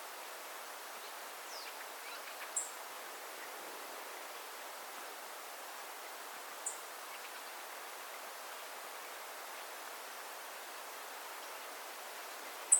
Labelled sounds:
Song Thrush (Turdus philomelos)
- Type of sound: call